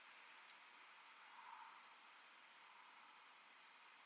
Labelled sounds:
European Pied Flycatcher (Ficedula hypoleuca)
- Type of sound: nocturnal flight call
- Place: Coulaines, Sarthe, Pays de la Loire, France
- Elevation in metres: 50
- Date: 2021-09-06 22:00